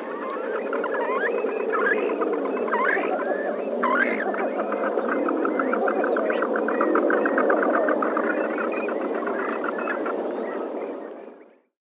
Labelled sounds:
Giant Coot (Fulica gigantea)
- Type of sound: call